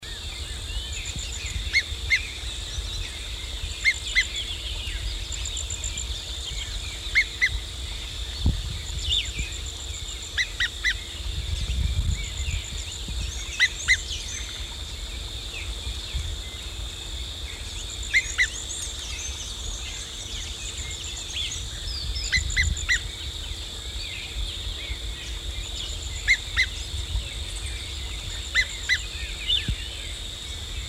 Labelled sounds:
Maranon Crescentchest (Melanopareia maranonica)
- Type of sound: call
- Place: Zamora-Chinchipe: SE Zumba: turnoff to Chito on La Chonta - El Chorro road, Ecuador
- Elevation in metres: 1150
- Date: 2003-02-08 14:35